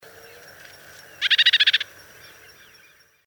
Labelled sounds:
Suiriri Flycatcher (Suiriri suiriri)
- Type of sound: call
- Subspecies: suiriri
- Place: Barra do Quaraí, Brazil
- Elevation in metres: 50
- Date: 2004-08-26 16:06
- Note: Fazenda Rancho Velho. Espinilho parkland. Not seen vocalizing. 90% certain of ID